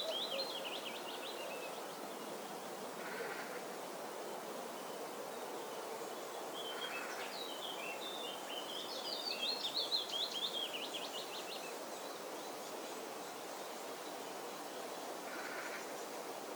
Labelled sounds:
Eurasian Blackcap (Sylvia atricapilla)